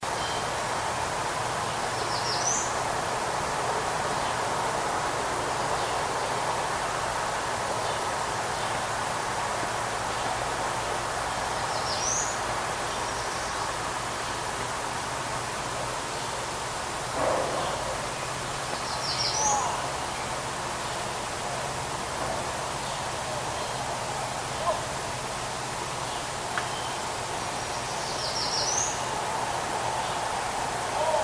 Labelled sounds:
American Redstart (Setophaga ruticilla)
- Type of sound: song
- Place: Yard, Croton, New York, United States
- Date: 2015-05-17 16:30
- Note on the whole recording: Identified from another recording I made of this song type (XC179279) and this forum topic